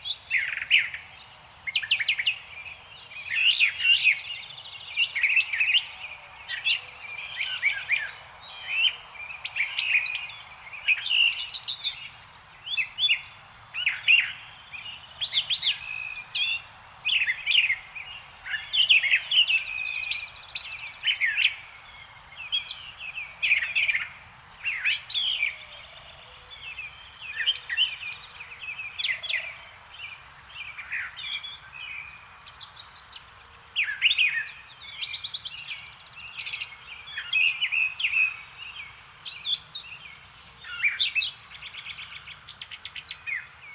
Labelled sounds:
Brown Thrasher (Toxostoma rufum)
- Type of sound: song